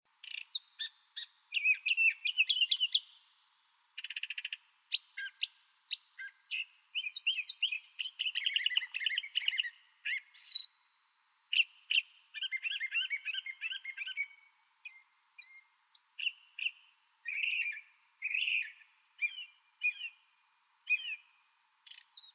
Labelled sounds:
Crissal Thrasher (Toxostoma crissale)
- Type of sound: song
- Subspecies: crissale
- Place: San Bernardino National Wildlife Refuge, Cochise County, Arizona, United States
- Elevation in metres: 1100
- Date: 2009-01-14 09:32
- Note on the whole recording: third recording of this individual; highly appropriative song construction, not that I am always sure what is what! I am not aware of any background species except Northern Cardinal calls